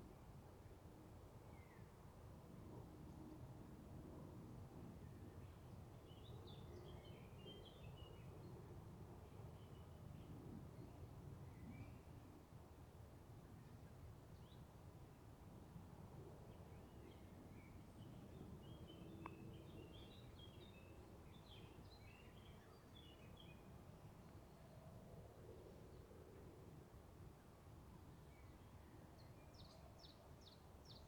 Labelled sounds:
Common Chiffchaff (Phylloscopus collybita)